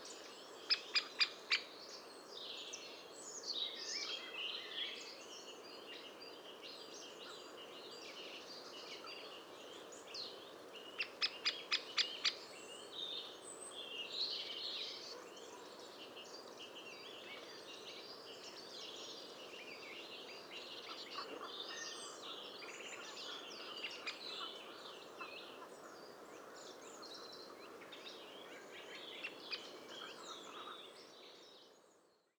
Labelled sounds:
Middle Spotted Woodpecker (Dendrocoptes medius)
- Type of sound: call
- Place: Valle del Liébana, Spain
- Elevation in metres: 850
- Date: 2024-03-12 11:00